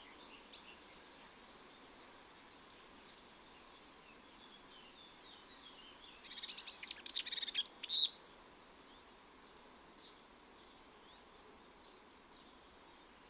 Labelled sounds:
Marsh Warbler (Acrocephalus palustris)
- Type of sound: song